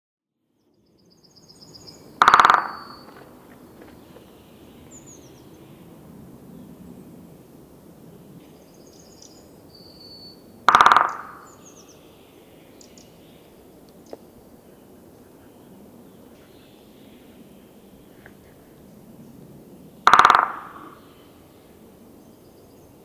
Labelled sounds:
Great Spotted Woodpecker (Dendrocopos major)
- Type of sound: drumming
- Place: Stange, Hedmark, Norway
- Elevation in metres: 150
- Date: 2017-03-21 09:30